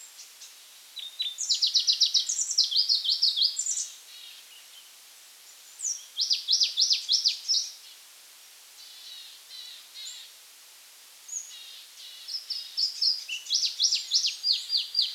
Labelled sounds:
Pallas's Leaf Warbler (Phylloscopus proregulus)
- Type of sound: song